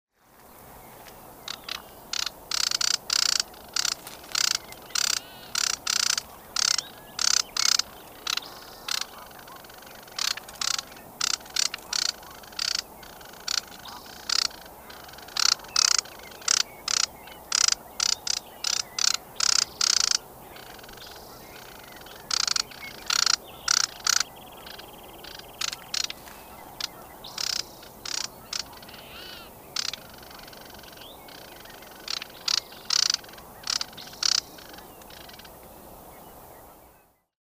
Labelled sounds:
Wrentit (Chamaea fasciata)
- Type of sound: call
- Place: Ramona Grasslands, Wild Flower Loop, San Diego County, California, United States
- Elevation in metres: 420
- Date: 2018-02-11 08:11